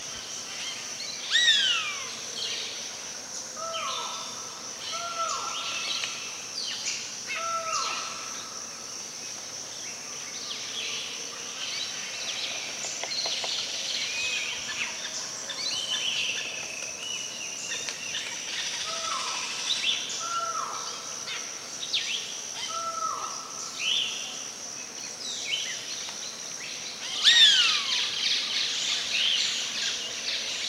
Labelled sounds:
Crane Hawk (Geranospiza caerulescens)
- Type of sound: call
- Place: Singayta, San Blas, Nayarit, Mexico
- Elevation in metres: 50
- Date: 2002-03-31 09:00
- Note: ID certainty 100%. (Archiv. tape 144 side B track 40 seq. A)